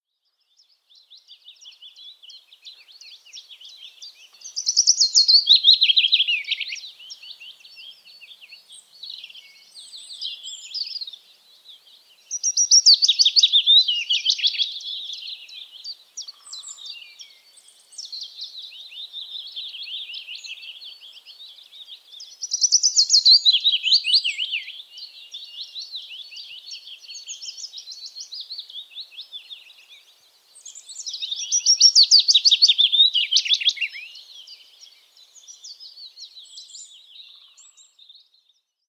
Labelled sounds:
Willow Warbler (Phylloscopus trochilus)
- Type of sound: song
- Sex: male
- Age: adult
- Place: Hoog Soeren, Apeldoorn, Gelderland, Netherlands
- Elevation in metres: 80
- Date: 2022-04-15 09:11